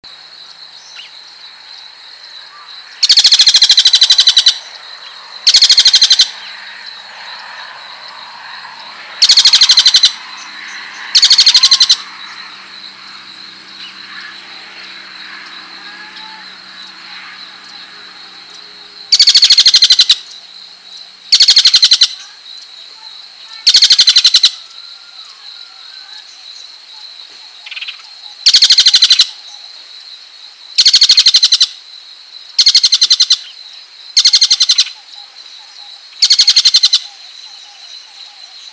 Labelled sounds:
Grey-headed Kingfisher (Halcyon leucocephala)
- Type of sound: call
- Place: Ouadiour, Gossas, Fatick, Senegal
- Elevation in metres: 30
- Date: 2015-10-10 10:32